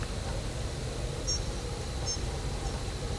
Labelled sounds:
Dunnock (Prunella modularis)
- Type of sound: call
- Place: Sare, Pyrénées-Atlantiques, Nouvelle-Aquitaine, France
- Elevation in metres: 440
- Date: 2021-09-05 06:39